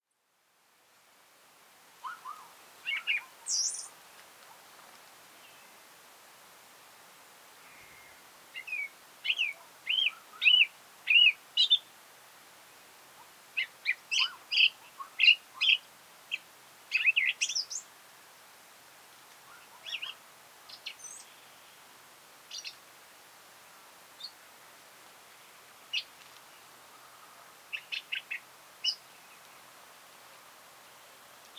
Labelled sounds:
Song Thrush (Turdus philomelos)
- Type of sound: song
- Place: Luz de Tavira, Tavira, Faro, Portugal
- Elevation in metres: 0
- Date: 2020-01-23 11:53